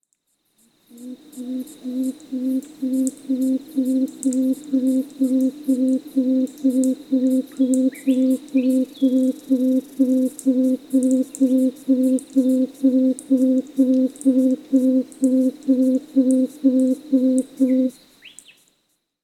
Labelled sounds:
Tawny Frogmouth (Podargus strigoides)
- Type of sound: song
- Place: Wyperfeld National Park (near Yaapeet), Victoria, Australia
- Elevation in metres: 80
- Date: 2014-10-11 22:30